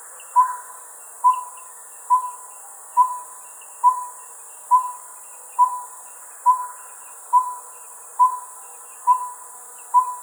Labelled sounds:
Red-rumped Tinkerbird (Pogoniulus atroflavus)
- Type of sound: song